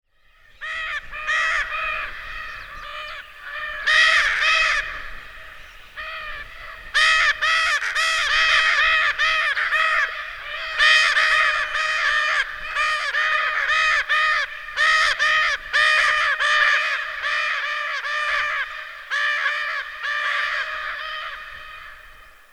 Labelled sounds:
Lear's Macaw (Anodorhynchus leari)
- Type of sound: canto em voo
- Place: Estação Biológica de Canudos, Brazil
- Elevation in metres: 500
- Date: 2019-03-17 07:10
- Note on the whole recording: Casal em voo